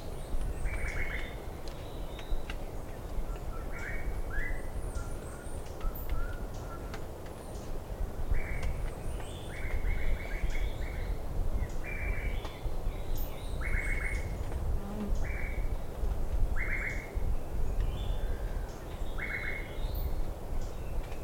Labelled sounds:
Schwartz's Antthrush (Chamaeza turdina)
- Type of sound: call